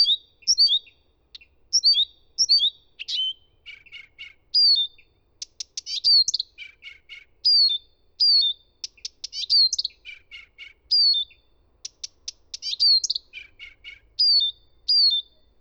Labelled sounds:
Blyth's Reed Warbler (Acrocephalus dumetorum)
- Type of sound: song